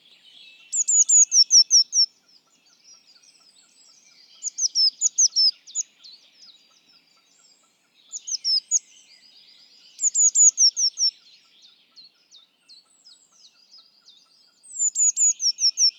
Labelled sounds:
Eurasian Blue Tit (Cyanistes caeruleus)
- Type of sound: song
- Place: Ärtsjöarna, Falun, Sweden
- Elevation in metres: 180
- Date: 2020-04-26 04:47
- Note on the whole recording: Song from low bush close to the wetland